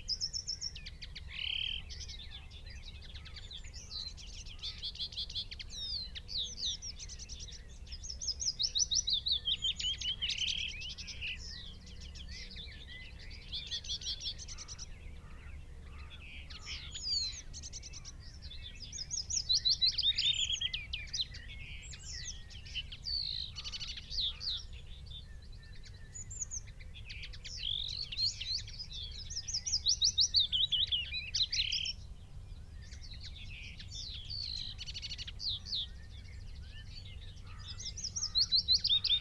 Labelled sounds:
Willow Warbler (Phylloscopus trochilus)
- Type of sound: song